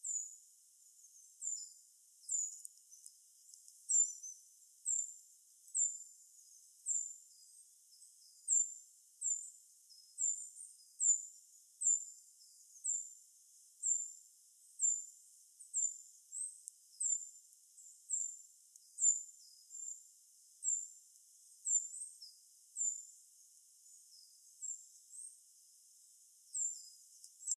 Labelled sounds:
Eurasian Treecreeper (Certhia familiaris)
- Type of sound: call